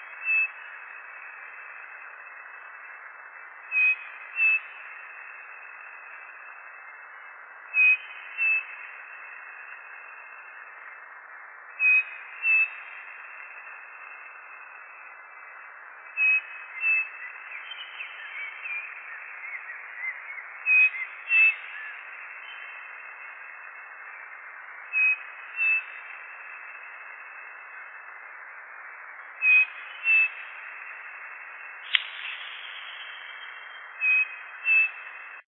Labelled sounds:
Striped Cuckoo (Tapera naevia)
- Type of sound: song